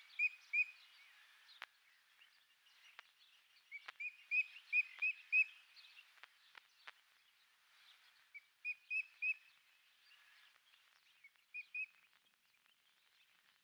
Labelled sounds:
Senegal Thick-knee (Burhinus senegalensis)
- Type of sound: alarm call